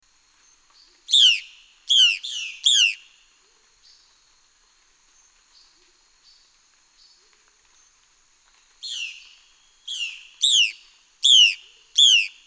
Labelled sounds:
Violaceous Jay (Cyanocorax violaceus)
- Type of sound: call
- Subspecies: violaceus
- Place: Ecuador Yasuní Research Station, Parque Nacional Yasuní, Orellana, Ecuador
- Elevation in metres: 250
- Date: 2011-01-07 06:40